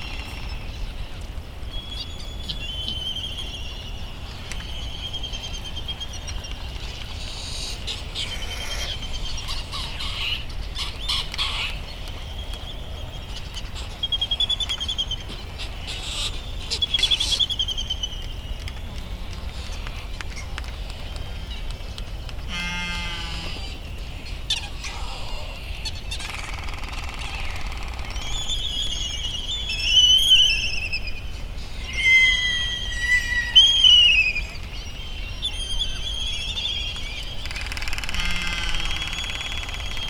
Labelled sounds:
Laysan Albatross (Phoebastria immutabilis)